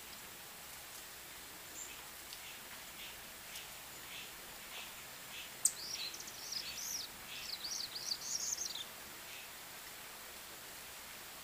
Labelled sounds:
Northern Parula (Setophaga americana)